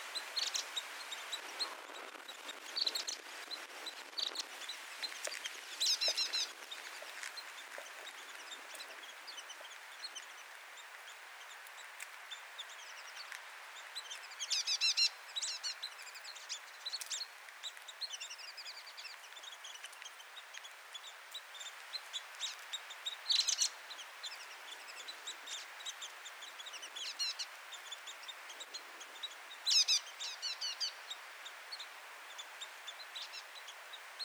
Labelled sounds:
Brown-headed Nuthatch (Sitta pusilla)
- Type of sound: call